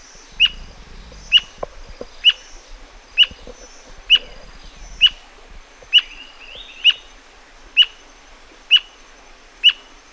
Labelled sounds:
Brasilia Tapaculo (Scytalopus novacapitalis)
- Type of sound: song